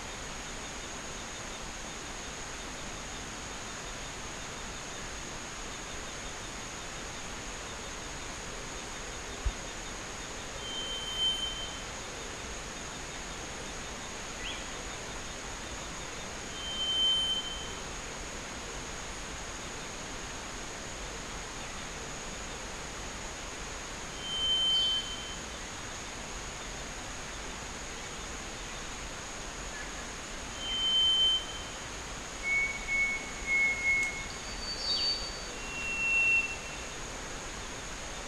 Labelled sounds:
Rufous-throated Solitaire (Myadestes genibarbis)
- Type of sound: song